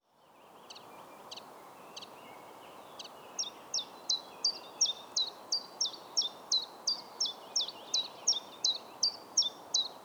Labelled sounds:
Common Chiffchaff (Phylloscopus collybita)
- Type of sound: song
- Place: Gmina Wyry (near Wyry), Powiat mikołowski, śląskie, Poland
- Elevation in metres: 260
- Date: 2023-05-04 18:30